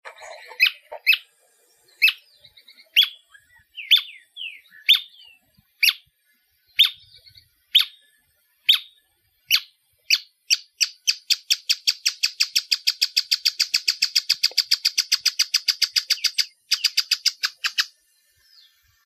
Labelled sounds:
Brasilia Tapaculo (Scytalopus novacapitalis)
- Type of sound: call
- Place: São Roque de Minas - MG, Brazil
- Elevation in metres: 1400
- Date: 2013-08-29 08:00